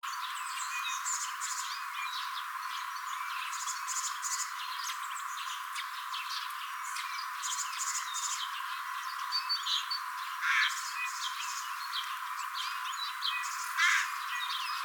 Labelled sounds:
Eurasian Blue Tit (Cyanistes caeruleus)
- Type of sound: call
- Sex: male
- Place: Cheboksary, gorod Cheboksary, Республика Чувашская - Чувашия, Russian Federation
- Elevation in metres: 190
- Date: 2014-03-24 12:30
- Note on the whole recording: imitation voice Great Tit, shooing its male